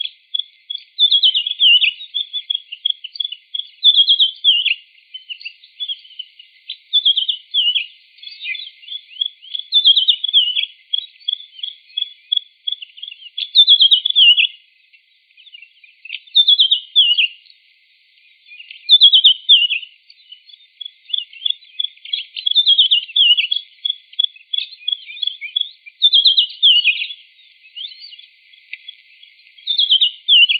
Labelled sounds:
White-browed Scrub Robin (Cercotrichas leucophrys)
- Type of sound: call
- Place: Klerksdorp, Southern DC, North West, South Africa
- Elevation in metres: 1400
- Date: 2018-01-03 07:30